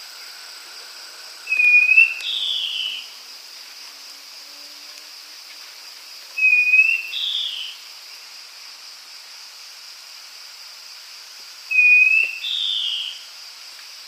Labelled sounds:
Marbled Wren-Babbler (Turdinus marmoratus)
- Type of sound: song